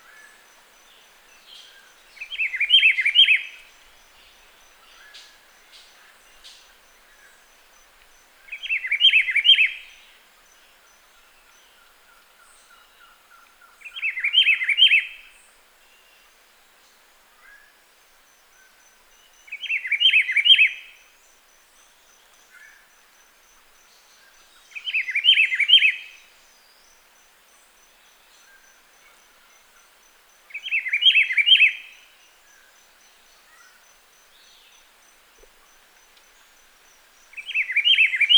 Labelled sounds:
Rufous-browed Peppershrike (Cyclarhis gujanensis)
- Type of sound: canto